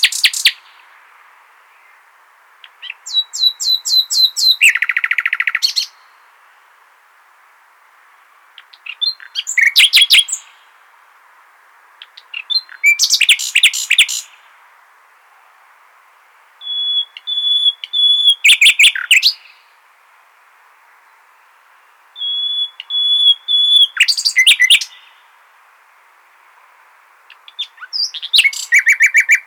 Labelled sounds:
Common Nightingale (Luscinia megarhynchos)
- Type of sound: song